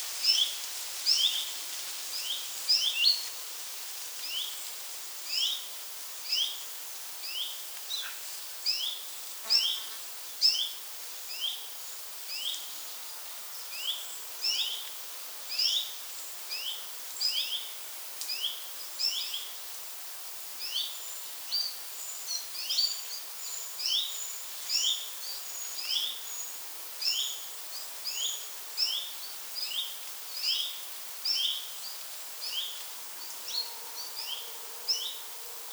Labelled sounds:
Common Chiffchaff (Phylloscopus collybita)